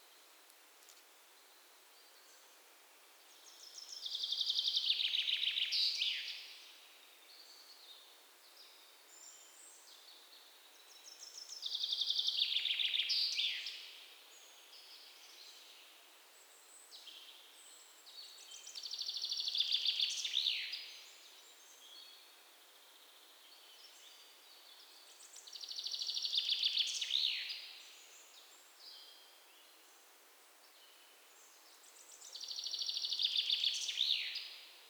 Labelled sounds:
Common Chaffinch (Fringilla coelebs)
- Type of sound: song